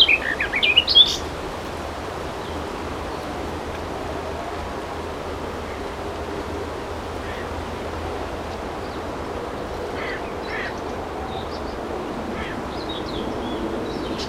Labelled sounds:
Garden Warbler (Sylvia borin)
- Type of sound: song